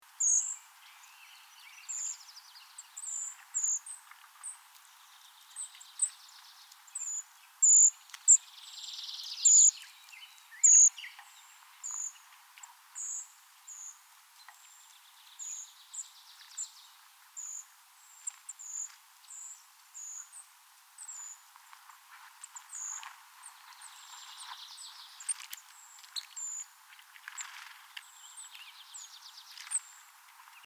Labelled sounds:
Brown Creeper (Certhia americana)
- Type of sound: call
- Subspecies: albescens
- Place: Barfoot Park, Cochise Co., Arizona, United States
- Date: 2009-05-20 09:30